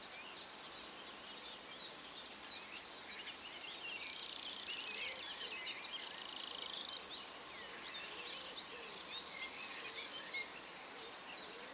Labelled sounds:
Savi's Warbler (Locustella luscinioides)